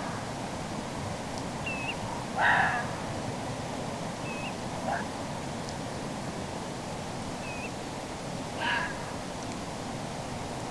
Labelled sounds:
Common Ringed Plover (Charadrius hiaticula)
- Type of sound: nocturnal flight call